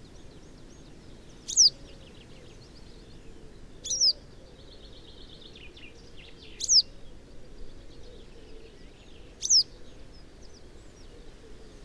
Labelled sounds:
Western Yellow Wagtail (Motacilla flava)
- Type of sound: call